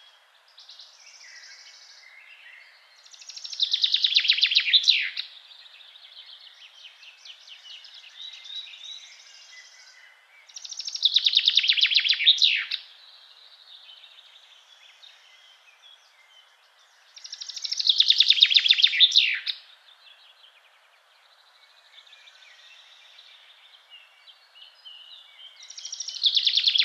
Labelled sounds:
Common Chaffinch (Fringilla coelebs)
- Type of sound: song